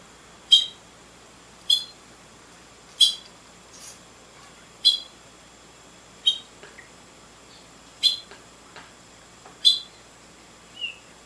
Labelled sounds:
White-lined Tanager (Tachyphonus rufus)
- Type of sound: song
- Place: Setor Samambaia, mata seca, perto da UFG-Agronomia, Goiânia-Goiás, Brazil
- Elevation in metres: 750
- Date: 2018-12-31 8:10